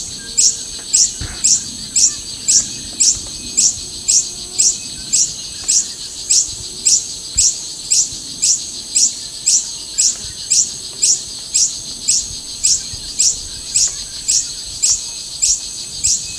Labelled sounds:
Long-billed Hermit (Phaethornis longirostris)
- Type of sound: song